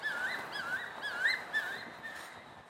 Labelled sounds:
Crowned Eagle (Stephanoaetus coronatus)
- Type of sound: flight call
- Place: Durban Metro (near Westville), Durban Metro, KwaZulu-Natal, South Africa
- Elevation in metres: 220
- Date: 2016-09-17 17:00